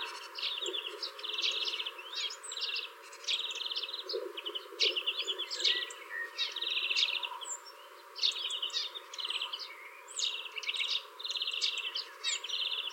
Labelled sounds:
European Greenfinch (Chloris chloris)